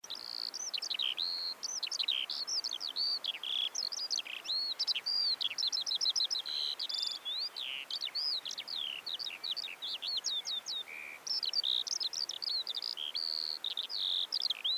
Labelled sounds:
Eurasian Skylark (Alauda arvensis)
- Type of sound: song
- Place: Rheinbogen Monheim, Germany
- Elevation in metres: 40
- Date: 2021-06-11 11:43